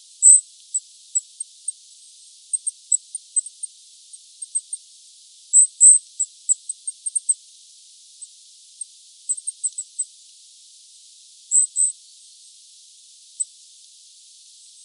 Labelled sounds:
Goldcrest (Regulus regulus)
- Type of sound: call